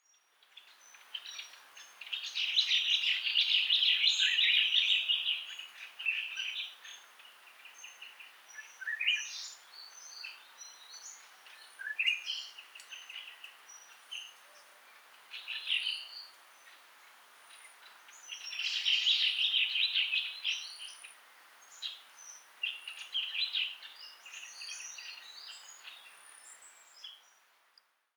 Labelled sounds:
Ashy Drongo (Dicrurus leucophaeus)
- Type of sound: call
- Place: Phou Phanang (SW slope), Vientiane Prefecture, Laos
- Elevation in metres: 300
- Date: 2021-10-31 08:45